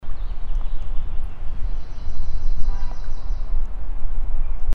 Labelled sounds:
Oahu Amakihi (Chlorodrepanis flava)
- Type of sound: song
- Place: St. Louis Heights above Diamond Head, Oahu, HA, United States
- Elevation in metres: 290
- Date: 2008-03-15 11:00
- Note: One natural song (poor quality) from high in planted Araucaria forest